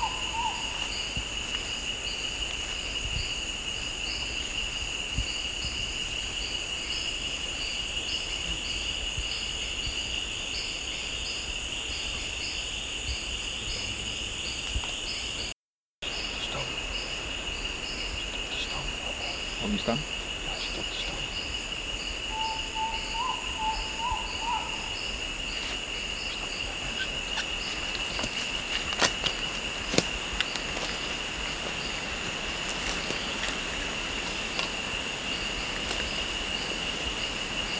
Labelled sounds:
Spotted Antpitta (Hylopezus macularius)
- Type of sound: song